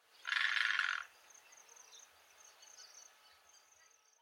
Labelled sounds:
Great Egret (Ardea alba)
- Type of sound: call
- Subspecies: melanorhynchos
- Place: Technopôle, Dakar, Senegal
- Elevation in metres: 0
- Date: 2016-09-25 10:30
- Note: Calling aggressively when a Yellow-billed Kite tried to land next to it, while perched in a tree